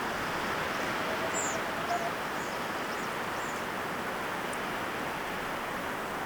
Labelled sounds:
Boreal Owl (Aegolius funereus)
- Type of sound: alarm call, begging call, call, calls in nest
- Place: Grande-Rivière Château, Jura, Bourgogne-Franche-Comté, France
- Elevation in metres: 1100
- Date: 2021-04-09 23:00